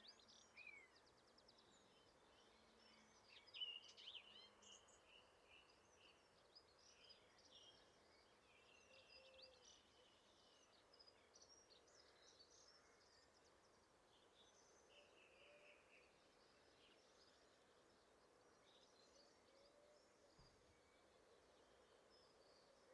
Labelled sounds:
Song Thrush (Turdus philomelos)